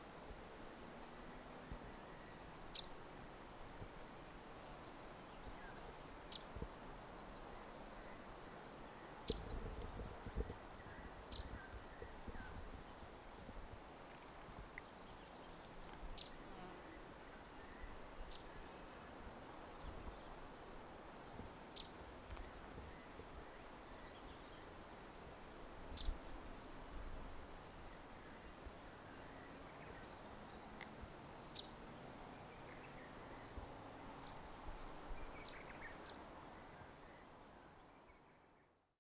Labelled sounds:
Tickell's Leaf Warbler (Phylloscopus affinis)
- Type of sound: call